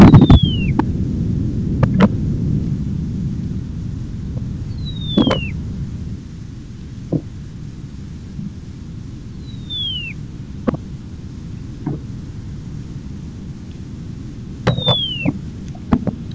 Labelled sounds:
Eastern Long-billed Lark (Certhilauda semitorquata)
- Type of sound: call
- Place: Ncobo, South Africa
- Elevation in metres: 1200
- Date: 2017-04-19 13:00
- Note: Afrikaans name: Grasveldlangbeklewerik